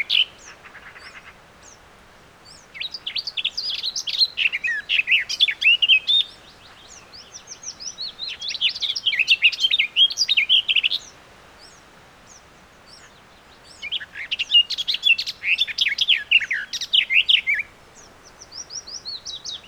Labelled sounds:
Garden Warbler (Sylvia borin)